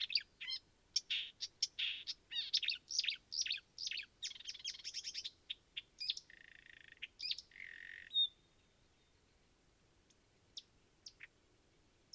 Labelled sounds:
Marsh Warbler (Acrocephalus palustris)
- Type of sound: song